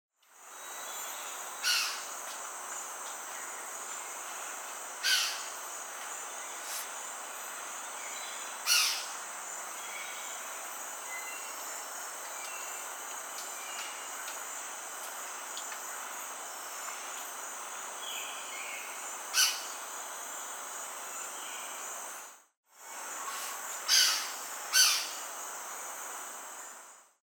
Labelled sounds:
Long-billed Honeyeater (Melilestes megarhynchus)
- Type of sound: call
- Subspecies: vagans
- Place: Ok Isai, Niar River, West Sepik province, Papua New Guinea
- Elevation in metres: 85
- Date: 2010-02-27 07:30